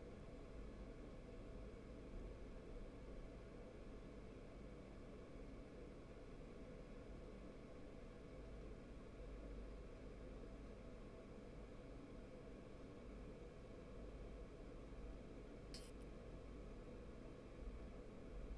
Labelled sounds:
More-modest Plump Bush-cricket (Isophya modestior)
- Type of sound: calling song